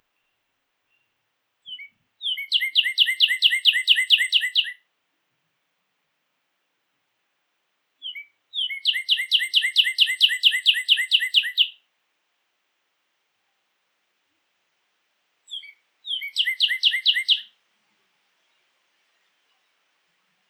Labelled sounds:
Northern Cardinal (Cardinalis cardinalis)
- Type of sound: song
- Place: Chapel Hill, Orange County, North Carolina, United States
- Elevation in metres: 100
- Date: 2023-05-02 19:30